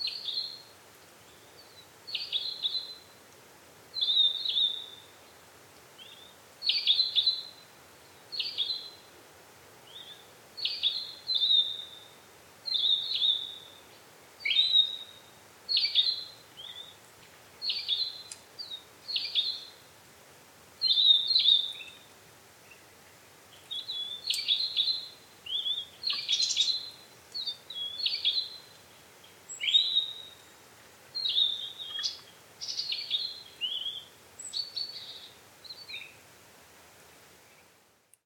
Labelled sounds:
Pine Grosbeak (Pinicola enucleator)
- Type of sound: call